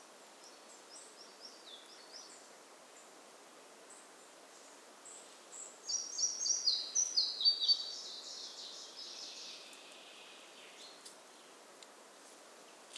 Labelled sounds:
Red-breasted Flycatcher (Ficedula parva)
- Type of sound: song